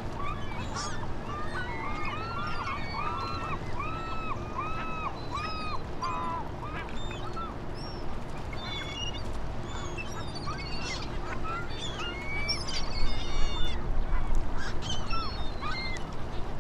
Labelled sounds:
Short-billed Gull (Larus brachyrhynchus)
- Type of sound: call